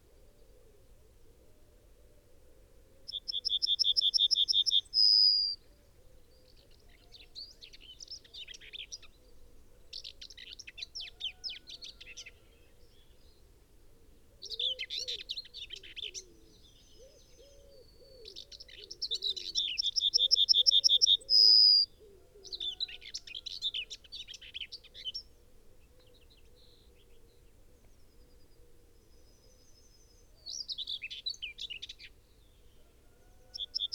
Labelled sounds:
Yellowhammer (Emberiza citrinella)
- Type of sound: song